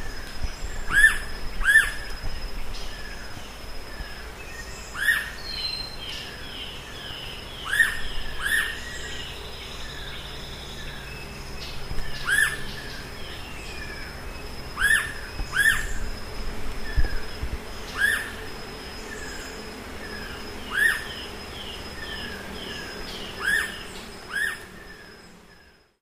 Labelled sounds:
Hooded Pitta (Pitta sordida)
- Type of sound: call